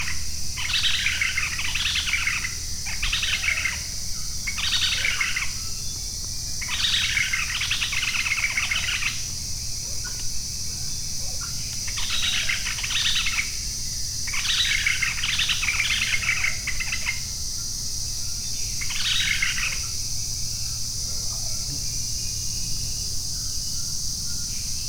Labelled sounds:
Yellow-billed Nunbird (Monasa flavirostris)
- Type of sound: song
- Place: CICRA, Madre de Dios, PE, Peru
- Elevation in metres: 350
- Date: 2006-08-13 07:57
- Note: track T961. Habitat: Terra Firme. Weather: Clear, humid. Perch height: 30m. Distance to observer: 40m. Id-ed by: Voice. Sex of main vocalizer: ?. Number vocalizing: 2+